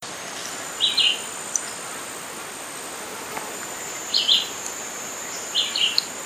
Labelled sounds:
Chivi Vireo (Vireo chivi)
- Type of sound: song
- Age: adult
- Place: Reserva Biológica de Pedra Talhada, Quebrangulo, Alagoas, Brazil
- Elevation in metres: 600
- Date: 2022-01-10 9:54